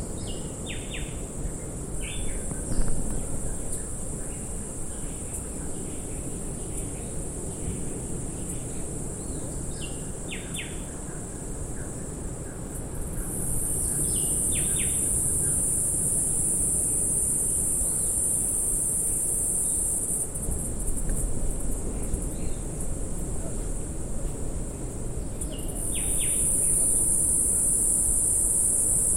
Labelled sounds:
Buff-breasted Wren (Cantorchilus leucotis)
- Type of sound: call